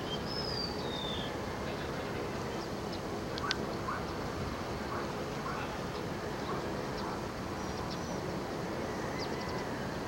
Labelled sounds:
Golden-bellied Gerygone (Gerygone sulphurea)
- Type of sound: song